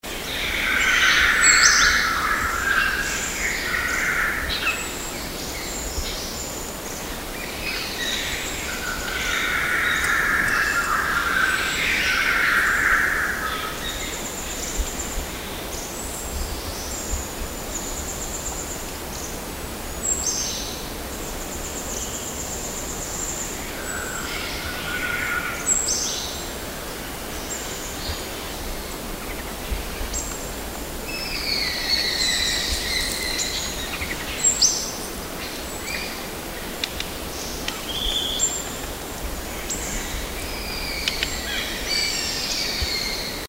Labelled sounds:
White-crested Laughingthrush (Garrulax leucolophus)
- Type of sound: song
- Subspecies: leucolophus
- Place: Jim Corbett National Park, Uttarkhand, India
- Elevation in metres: 600
- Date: 2011-03-04
- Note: Several birds moving through midstory Sal forest